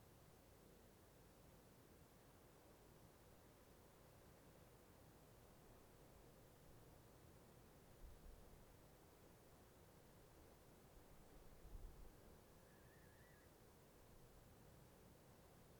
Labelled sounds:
Western Barn Owl (Tyto alba)
- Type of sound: call